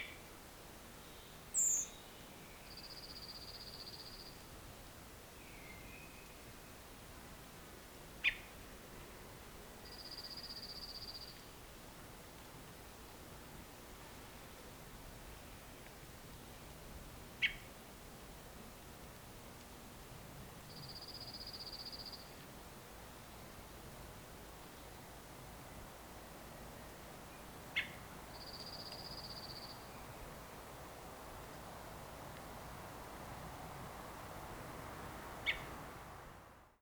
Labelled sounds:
Redwing (Turdus iliacus)
- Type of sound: call